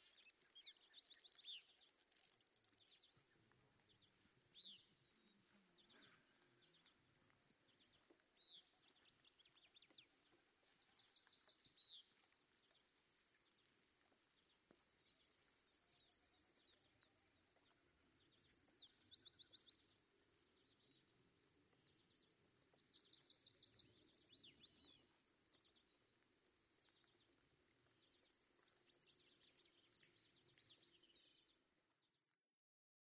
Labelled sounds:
Blackpoll Warbler (Setophaga striata)
- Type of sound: song